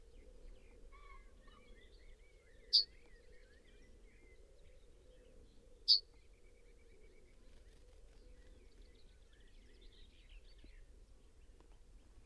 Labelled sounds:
Yellowhammer (Emberiza citrinella)
- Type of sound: call
- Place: Ryedale District (near Helperthorpe), North Yorkshire, England, United Kingdom
- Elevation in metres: 90
- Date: 2015-05-15 05:03
- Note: Yellowhammer call ... not filtered ... parabolic